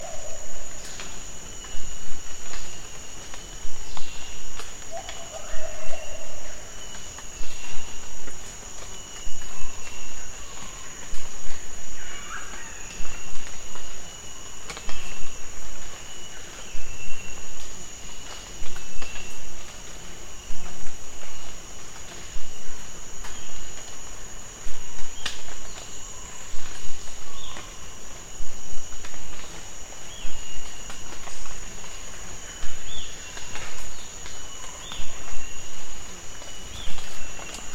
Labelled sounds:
Cinereous Mourner (Laniocera hypopyrra)
- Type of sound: ? song
- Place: Paragominas, PA, Brazil, Bacia
- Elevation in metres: 549
- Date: 2011-05-20 07:32